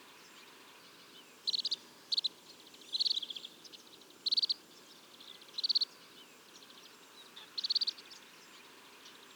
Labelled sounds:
Temminck's Stint (Calidris temminckii)
- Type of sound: call
- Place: Rødbyhavn, Denmark
- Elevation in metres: 0
- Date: 2009-08-04 06:16